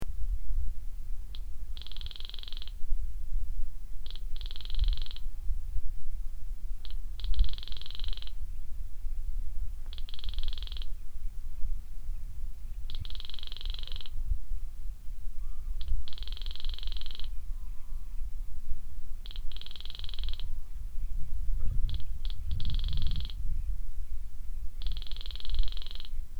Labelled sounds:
Baillon's Crake (Zapornia pusilla)
- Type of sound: song
- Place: Alkborough Flats, North Lincolnshire, England, United Kingdom
- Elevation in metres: 0
- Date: 2021-06-06 01:00